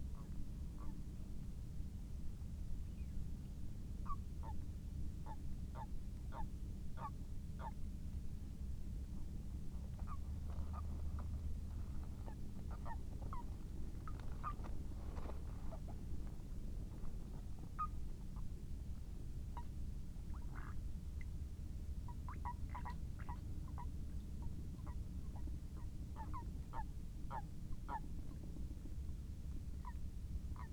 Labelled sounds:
Common Toad (Bufo bufo)
- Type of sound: advertisement call